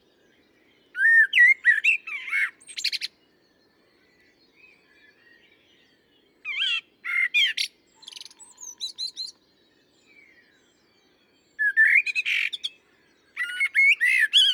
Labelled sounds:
Common Blackbird (Turdus merula)
- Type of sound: song